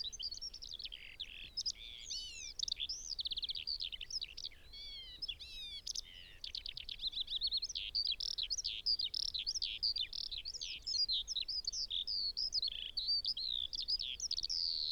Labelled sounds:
Eurasian Skylark (Alauda arvensis)
- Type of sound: song